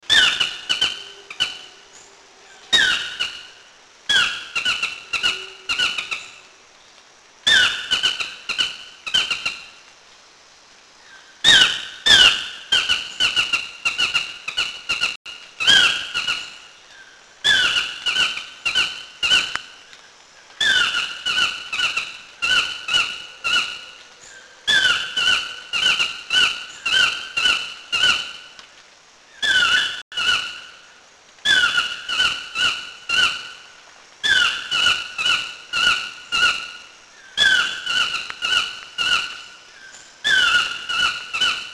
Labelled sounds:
Yellow-throated Toucan (Ramphastos ambiguus)
- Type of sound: song
- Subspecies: swainsonii
- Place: Pipeline Road, Colon, Panama
- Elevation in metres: 50
- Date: 2012-05-05
- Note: bird singing 10 meters above me